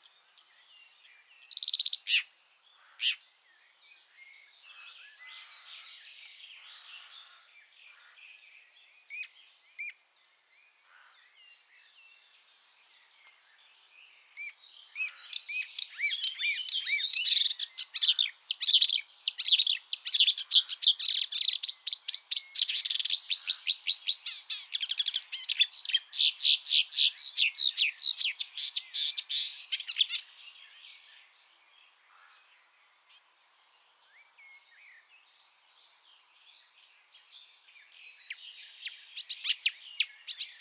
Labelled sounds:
Marsh Warbler (Acrocephalus palustris)
- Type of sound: song